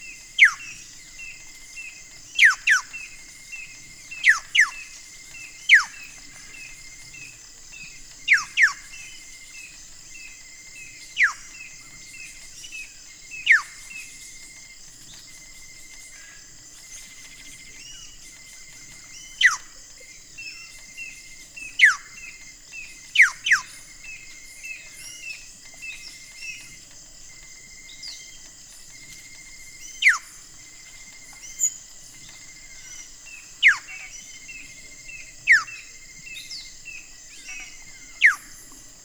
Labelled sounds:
Azure-naped Jay (Cyanocorax heilprini)
- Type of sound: call